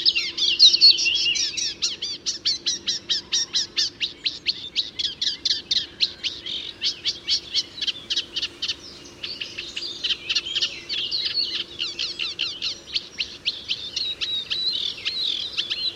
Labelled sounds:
Eurasian Reed Warbler (Acrocephalus scirpaceus)
- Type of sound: song